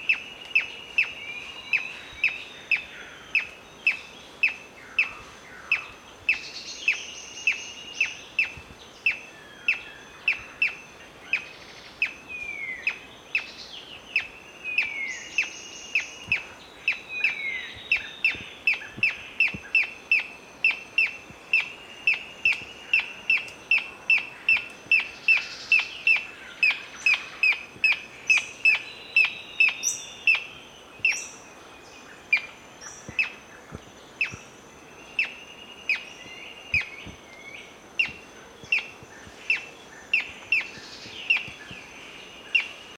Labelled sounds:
Blue-necked Jacamar (Galbula cyanicollis)
- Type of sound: call